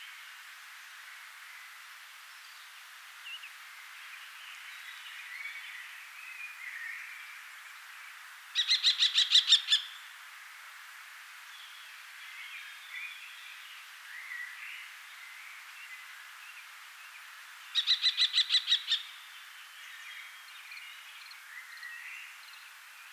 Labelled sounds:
Common Kestrel (Falco tinnunculus)